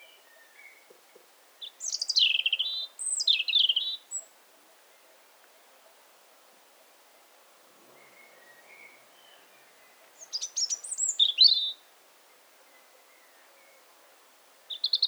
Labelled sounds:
European Robin (Erithacus rubecula)
- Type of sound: song
- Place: Sahorre, Pyrénées-Orientales, Occitanie, France
- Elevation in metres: 900
- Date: 2019-05-06 20:00
- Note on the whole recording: Bird singing from a tree in a mountain pasture very near to a village; lots of other robins in the area. Cowbells in the background. Distance: ~5m Edits: -6dB high-pass filter at 500Hz, +4dB amplification Equipment: Sennheiser ME66/K6, Rycote Windjammer, Tascam DR-05